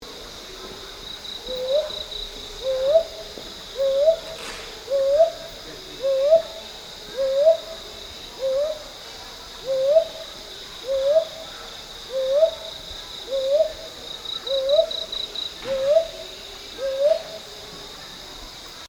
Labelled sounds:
Brown Hawk-Owl (Ninox scutulata)
- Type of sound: song
- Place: Nameri National Park, Assam, India
- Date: 2009-02-09